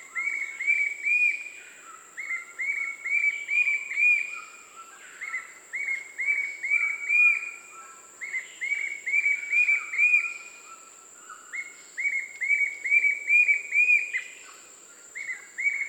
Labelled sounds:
Bright-rumped Attila (Attila spadiceus)
- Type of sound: song